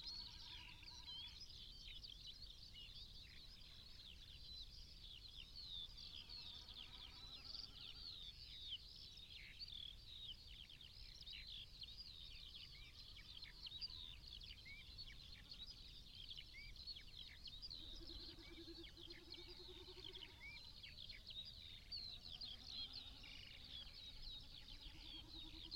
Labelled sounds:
Common Snipe (Gallinago gallinago)